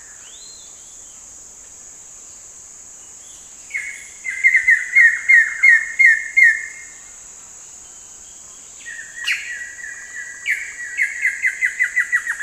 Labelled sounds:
Goeldi's Antbird (Percnostola goeldii)